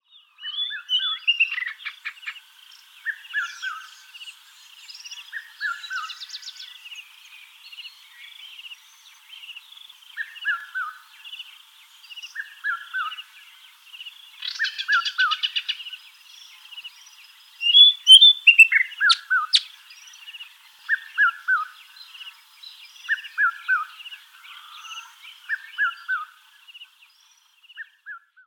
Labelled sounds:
Red-chested Cuckoo (Cuculus solitarius)
- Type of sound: call
- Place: City of Matlosana (near Hartbeesfontein), Southern DC, North West, South Africa
- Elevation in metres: 1500
- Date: 2021-01-08 08:00